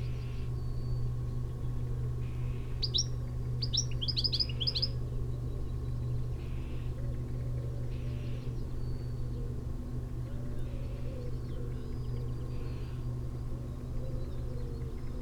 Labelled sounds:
European Goldfinch (Carduelis carduelis)